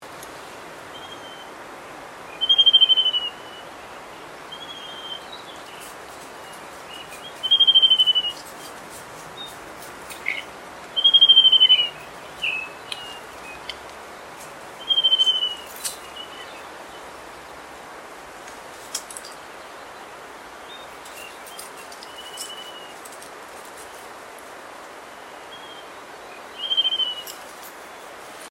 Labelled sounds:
Dusky Grouse (Dendragapus obscurus)
- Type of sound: call
- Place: Changing Canyon Trail, Lamoille Canyon, Ruby Mountains Elko County, Nevada, United States
- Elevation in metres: 2500
- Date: 2022-07-13 19:30
- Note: About 5-10m away in aspen stand. I believe this was the females calling to their chicks who were nearby. There were at least two adult females and 4 chicks present but not 100% sure who was making the calls